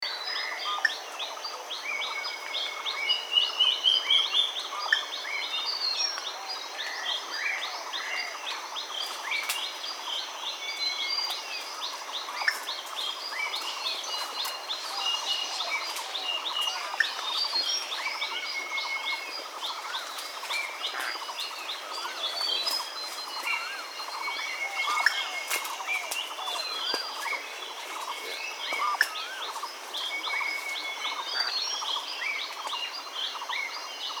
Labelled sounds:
Collared Treepie (Dendrocitta frontalis)
- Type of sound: call
- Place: Digboi Oilfields, Assam, India
- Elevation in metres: 180
- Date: 2013-04-18 05:04